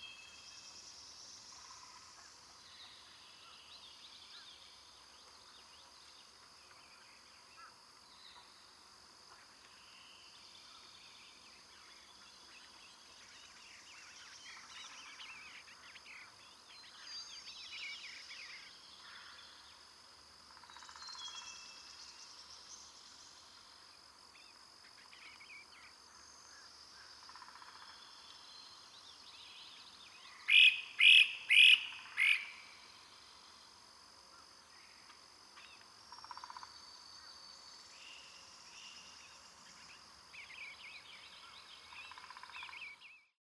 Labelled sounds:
Great Crested Flycatcher (Myiarchus crinitus)
- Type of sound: call